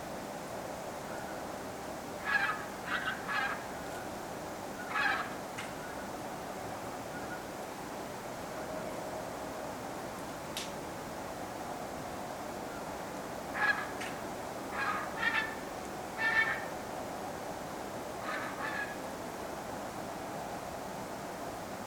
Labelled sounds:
Tundra Bean Goose (Anser serrirostris)
- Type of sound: nocturnal flight call
- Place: Dunkerque, Nord, Hauts-de-France, France
- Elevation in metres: 10
- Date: 2020-11-29 02:35